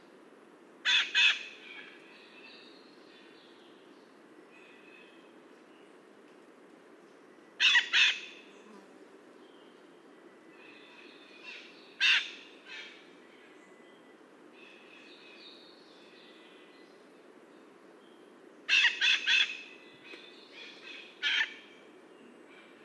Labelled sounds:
Golden-plumed Parakeet (Leptosittaca branickii)
- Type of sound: call
- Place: Rio Blanco Reserve. Manizales. Caldas, Colombia
- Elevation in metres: 1900
- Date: 2016-12-30 08:30